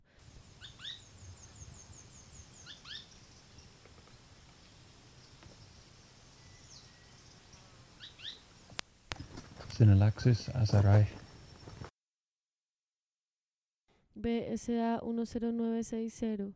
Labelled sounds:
Azara's Spinetail (Synallaxis azarae)
- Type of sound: song
- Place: Nariño, Ricaurte, Reserva Natural La Planada, Al sur de Ricaurte, Colombia
- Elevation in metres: 1800
- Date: 1992-06-21